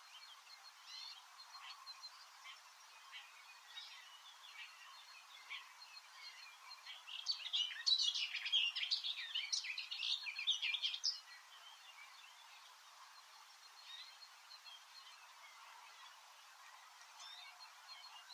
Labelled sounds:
Barred Warbler (Curruca nisoria)